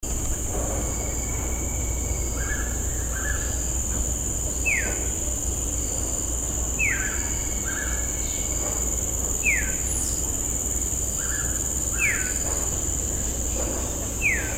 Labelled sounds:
Blue-winged Pitta (Pitta moluccensis)
- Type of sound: call
- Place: Singapore Kranji Marshes, Singapore
- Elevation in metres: 10
- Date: 2017-04-22 12:00